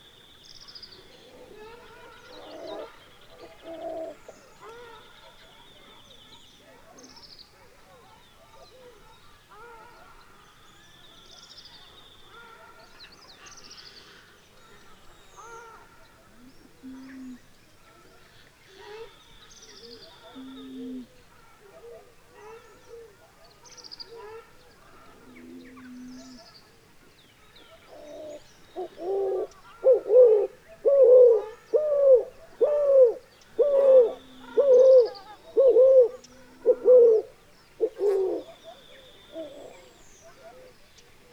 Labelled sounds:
Yellow-eyed Pigeon (Columba eversmanni)